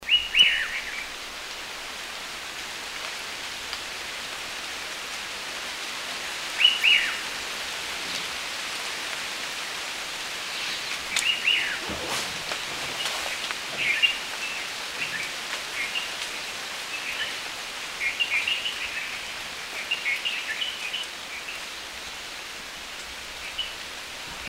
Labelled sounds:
Red-vented Bulbul (Pycnonotus cafer)
- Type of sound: call
- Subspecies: bengalensis
- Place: Kaziranga National Park, Assam, India
- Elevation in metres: 90
- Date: 2012-11-24 11:00
- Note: Not 100% sure about the bird in the first 10 seconds but we did see this group of bulbulbs moving through the open canopy above the jeep trail